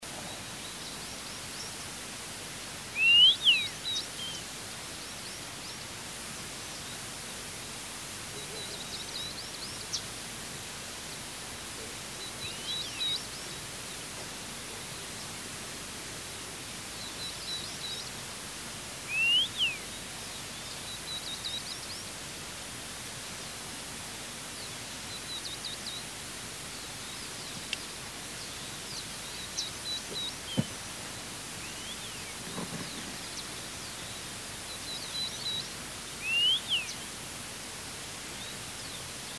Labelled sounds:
Black-billed Shrike-Tyrant (Agriornis montanus)
- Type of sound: song
- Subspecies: montanus
- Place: Salta: Valle Encantado, Argentina
- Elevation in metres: 3090
- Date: 2017-03-19 07:08
- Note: From tall rocktop